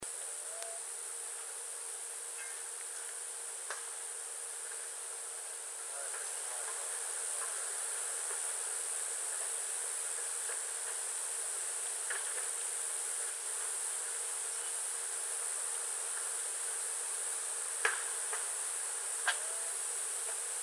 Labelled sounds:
Common Ground Dove (Columbina passerina)
- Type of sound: song
- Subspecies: passerina
- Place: Sugarloaf Key Campground, FL, United States
- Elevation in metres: 2
- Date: 1991-08-14